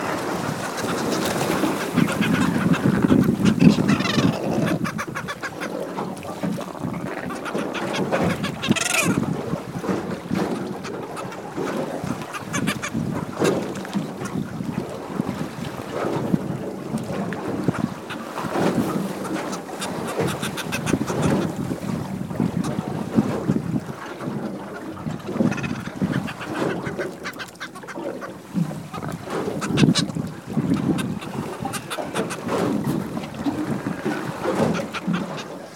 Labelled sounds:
Cape Petrel (Daption capense)
- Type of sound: call
- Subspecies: australe
- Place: South Bay, approx 7 km S, near Kaikoura, South Island, New Zealand
- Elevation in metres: -50
- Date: 2018-11-23 14:30
- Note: At least ten or more different individuals at chum